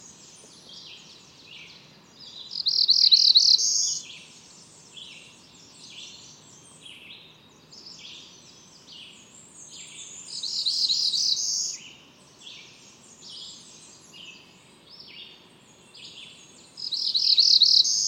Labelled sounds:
Cerulean Warbler (Setophaga cerulea)
- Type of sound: song
- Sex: male
- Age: adult
- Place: Skinner State Park (near Hadley), Hampshire County, Massachusetts, United States
- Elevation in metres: 280
- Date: 2021-05-26 06:00